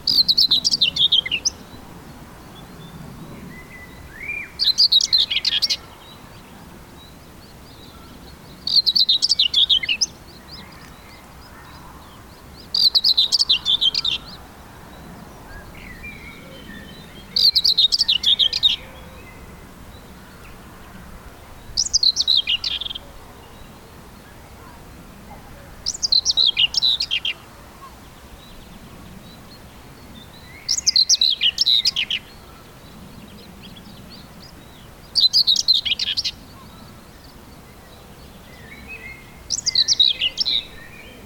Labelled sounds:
Common Whitethroat (Curruca communis)
- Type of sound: song
- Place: Kalmthout, Antwerpen, Vlaanderen, Belgium
- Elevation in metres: 10
- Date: 2018-05-13 00:00